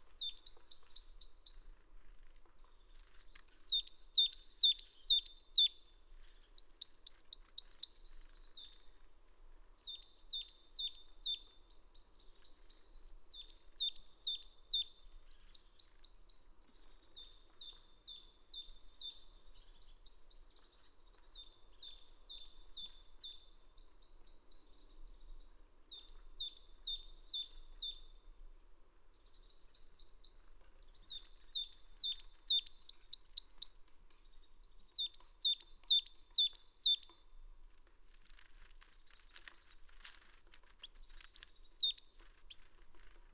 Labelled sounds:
Coal Tit (Periparus ater)
- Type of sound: song